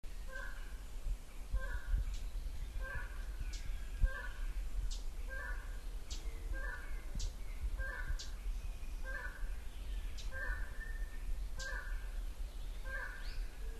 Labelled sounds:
Highland Tinamou (Nothocercus bonapartei)
- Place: Monte Jilgada/El Progreso, S. Cord. del Condor, Cajamarca, Peru
- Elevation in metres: 1800
- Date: 1999-11-15